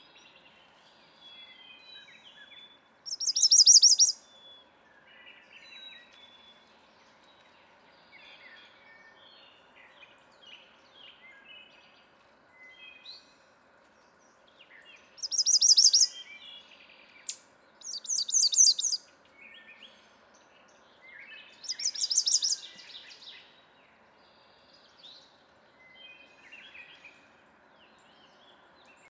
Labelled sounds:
American Redstart (Setophaga ruticilla)
- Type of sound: song